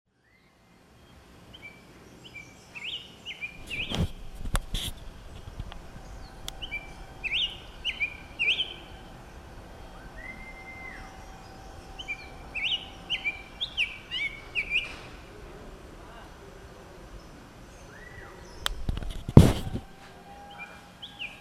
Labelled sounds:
Golden Grosbeak (Pheucticus chrysogaster)
- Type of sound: song
- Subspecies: chrysogaster
- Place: Hoya de Loja - Área Urbana (San Francisco), Ecuador
- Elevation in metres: 2100
- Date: 2022-05-01 09:00